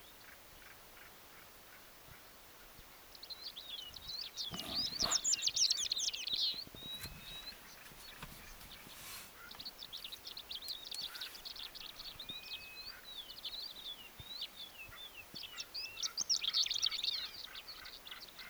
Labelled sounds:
Fawn-colored Lark (Calendulauda africanoides)
- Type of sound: call